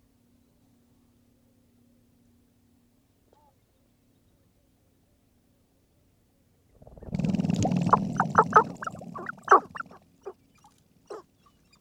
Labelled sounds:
Sharp-tailed Grouse (Tympanuchus phasianellus)
- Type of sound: song